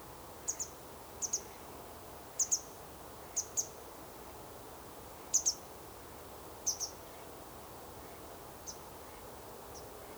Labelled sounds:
Grey Wagtail (Motacilla cinerea)
- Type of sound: call, flight call
- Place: Suedsee, Laupheim, Biberach, Tübingen, Baden-Württemberg, Germany
- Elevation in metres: 500
- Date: 2023-10-30 07:07